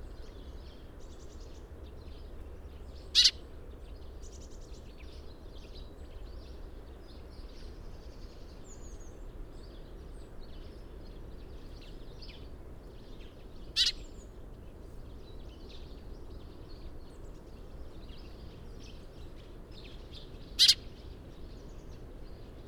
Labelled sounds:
Eurasian Tree Sparrow (Passer montanus)